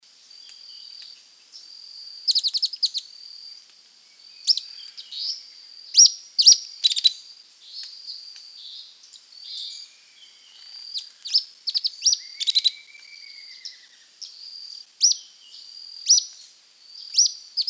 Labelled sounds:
Grey Elaenia (Myiopagis caniceps)
- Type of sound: call, song
- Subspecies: caniceps
- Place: Ubatuba, SP. Folha Seca, Brazil
- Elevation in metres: 30
- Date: 1998-06-14 09:10